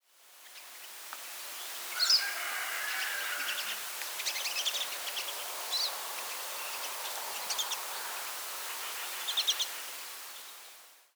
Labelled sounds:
Pine Siskin (Spinus pinus)
- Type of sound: call
- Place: Homer, Kenai Peninsula Borough, Alaska, United States
- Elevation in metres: 340
- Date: 2023-07-29 09:00